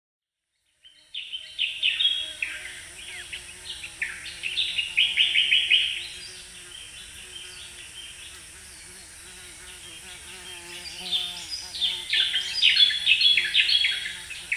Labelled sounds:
Bronzed Drongo (Dicrurus aeneus)
- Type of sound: song
- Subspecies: aeneus
- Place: Doi Pha Hom Pok, Thailand
- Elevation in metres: 1200
- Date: 2016-03-04 09:00
- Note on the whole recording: Not sure if there is an Orange-bellied Leafbird calling here as well, or if it is the drongo